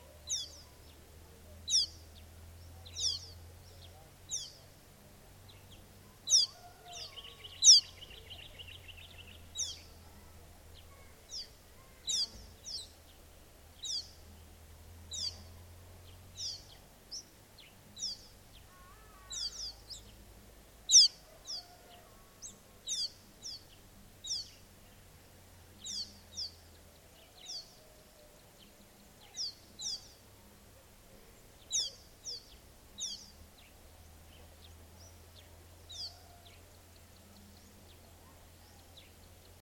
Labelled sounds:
Lesser Striped Swallow (Cecropis abyssinica)
- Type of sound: call